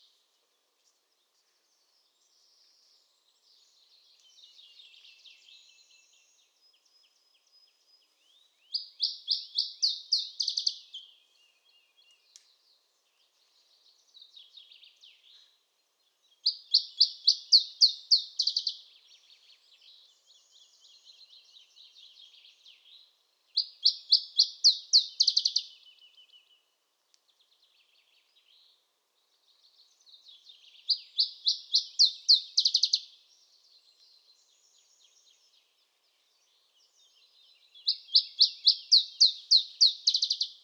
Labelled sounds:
Iberian Chiffchaff (Phylloscopus ibericus)
- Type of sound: song